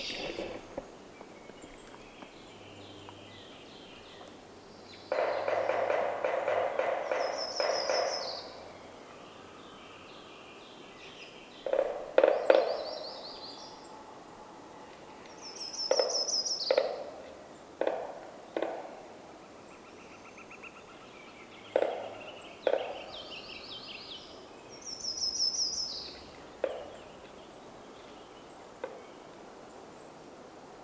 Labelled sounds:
Myrtle Warbler (Setophaga coronata)
- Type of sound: song
- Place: Dromore Trails Middle Loop, Canada
- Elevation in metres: 20
- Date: 2021-04-30 08:42